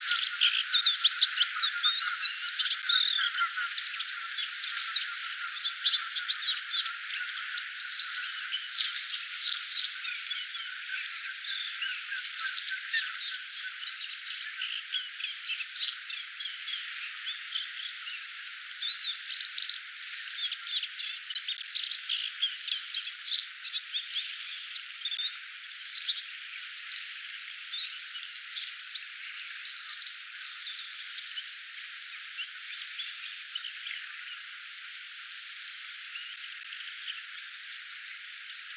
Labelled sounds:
Moustached Warbler (Acrocephalus melanopogon)
- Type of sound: song
- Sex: male
- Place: Werkendam, Werkendam, Noord-Brabant, Netherlands
- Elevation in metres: 0
- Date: 2017-03-21 10:25
- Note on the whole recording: Bird seen by a few dutch birders, but heard by many; reviewed and accepted by the Dutch rare birds review committee (CDNA)